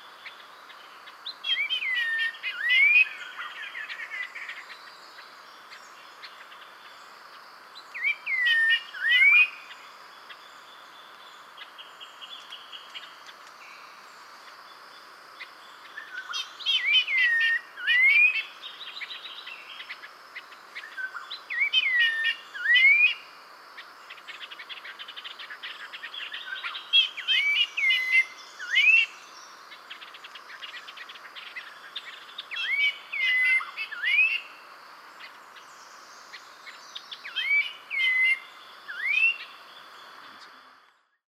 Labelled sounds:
Tanzanian Illadopsis (Illadopsis distans)
- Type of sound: song